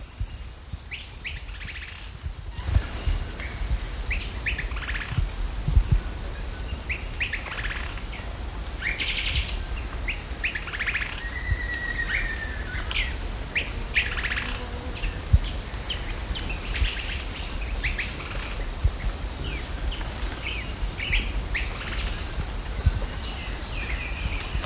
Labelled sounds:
Brown-rumped Foliage-gleaner (Automolus melanopezus)
- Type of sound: song